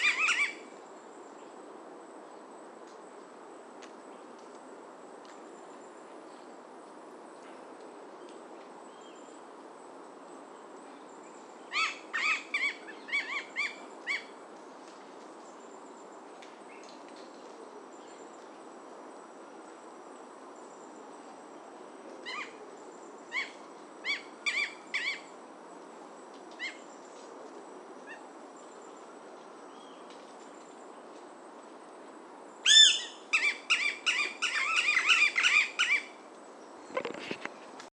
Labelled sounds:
Banded Woodpecker (Chrysophlegma miniaceum)
- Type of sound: call